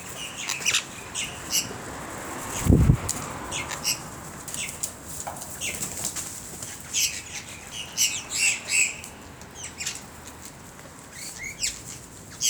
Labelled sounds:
Australian White Ibis (Threskiornis molucca)
- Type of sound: call